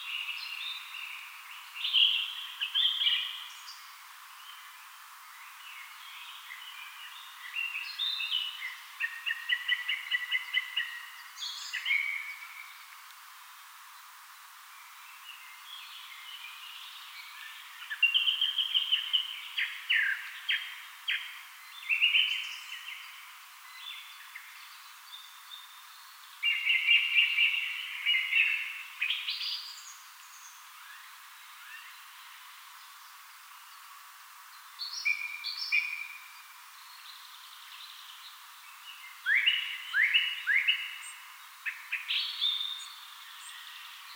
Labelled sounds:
Song Thrush (Turdus philomelos)